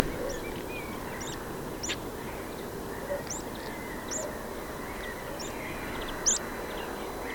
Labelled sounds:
Meadow Pipit (Anthus pratensis)
- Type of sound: flight call
- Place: Uppsala, Uppsala, Uppsala län, Sweden
- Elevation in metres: 0
- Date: 2022-04-10 07:50
- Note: Telinga mono parabolic + LS-P2